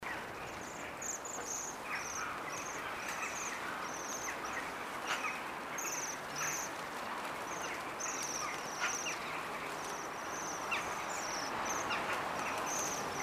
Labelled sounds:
Bohemian Waxwing (Bombycilla garrulus)
- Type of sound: call
- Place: Białystok, Podlaskie Voivodeship, Poland
- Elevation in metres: 150
- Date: 2017-02-16 13:00
- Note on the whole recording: habitat: urban area behaviour: flock of about 40-50 birds foraging on mistletoe